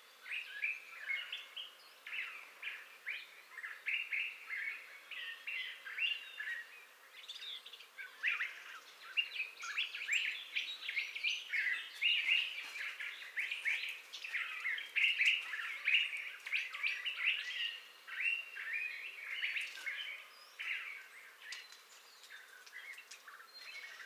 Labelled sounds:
Curve-billed Thrasher (Toxostoma curvirostre)